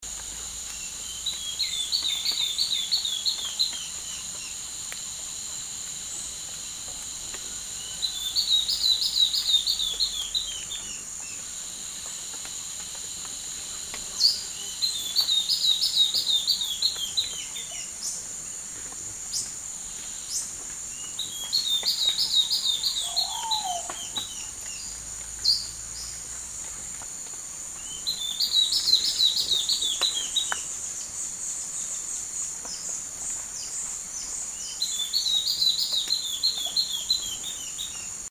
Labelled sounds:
Spot-backed Antbird (Hylophylax naevius)
- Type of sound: song
- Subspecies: naevius
- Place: Finca Las Delicias - Valparaíso, Caquetá, Colombia
- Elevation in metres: 240
- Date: 2021-04-02 07:00
- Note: En vegetación aledaña a caño selvático